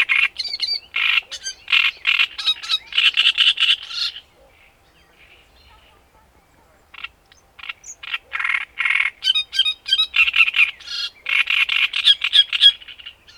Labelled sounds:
Great Reed Warbler (Acrocephalus arundinaceus)
- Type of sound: song